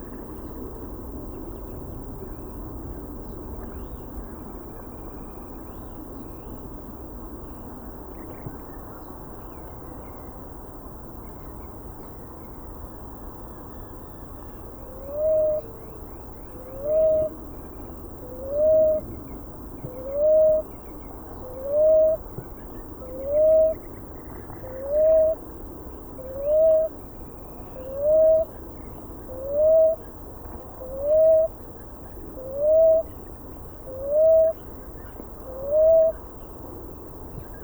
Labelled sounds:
Common Ground Dove (Columbina passerina)
- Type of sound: song